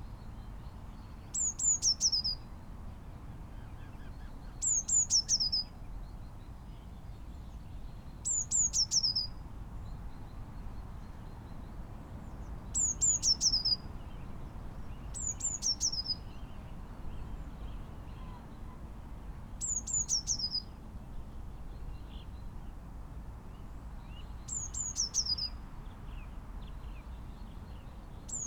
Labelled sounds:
Eurasian Blue Tit (Cyanistes caeruleus)